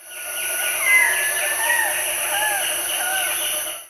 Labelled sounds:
Raffles's Malkoha (Rhinortha chlorophaea)
- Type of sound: song
- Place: Taman Negara, Sungai Relau, Merapoh, Pahang, Malaysia
- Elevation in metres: 180
- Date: 2014-03-07 09:30